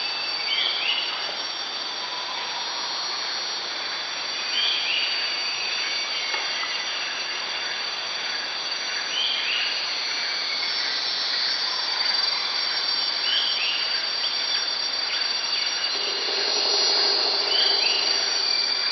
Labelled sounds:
Malaysian Hawk-Cuckoo (Hierococcyx fugax)